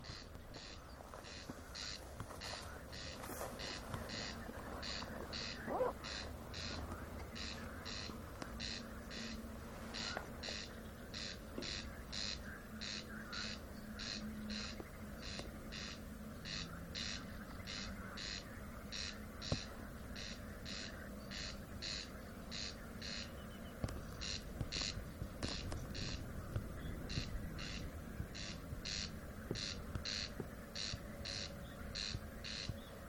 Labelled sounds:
Corn Crake (Crex crex)
- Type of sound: song
- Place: Uckermark (near Schwedt), gryfiński, Brandenburg, Germany
- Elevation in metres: 0
- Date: 2022-05-18 00:25
- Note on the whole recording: Tascam DR-05X – Recording - not modified